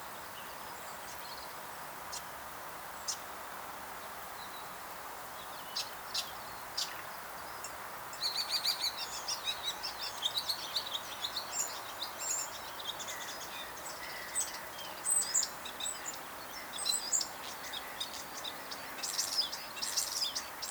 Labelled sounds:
Common Starling (Sturnus vulgaris)